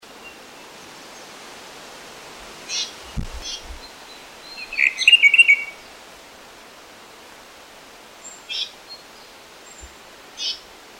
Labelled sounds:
Flame-eared Honeyeater (Lichmera flavicans)
- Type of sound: song
- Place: Gunung Mutis, Timor, Indonesia
- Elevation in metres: 2000
- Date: 2015-06-21 10:00